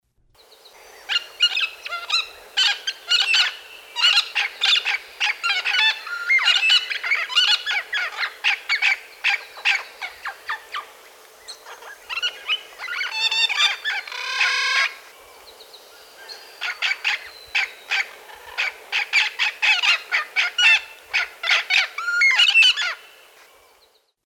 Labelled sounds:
Scaly-naped Amazon (Amazona mercenarius)
- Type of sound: call
- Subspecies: mercenarius
- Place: Zamora-Chinchipe: Tapichalaca reserve, Quebrada Honda, Ecuador
- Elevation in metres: 2500
- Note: Moore et al. 2013: Bird Sounds of Ecuador DVD Perched flock